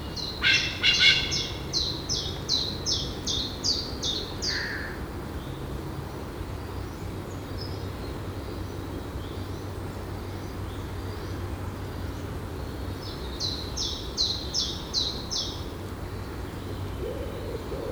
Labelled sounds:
Lady Amherst's Pheasant (Chrysolophus amherstiae)
- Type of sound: call